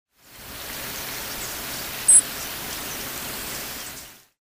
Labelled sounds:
Nelson's Sparrow (Ammospiza nelsoni)
- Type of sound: call
- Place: Tijuana Slough National Wildlife Refuge visitor center, Imperial Beach, San Diego County, California, United States
- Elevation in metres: 0
- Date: 2018-01-03 11:24
- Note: perched up due to high tide, salt marsh